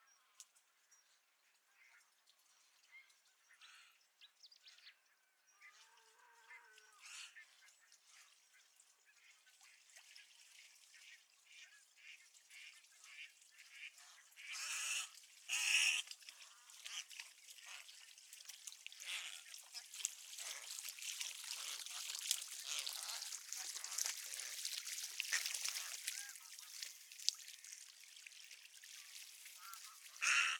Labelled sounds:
Little Egret (Egretta garzetta)
- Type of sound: call
- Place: Bernissart, Hainaut, Wallonie, Belgium
- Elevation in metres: 20
- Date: 2017-11-03 10:00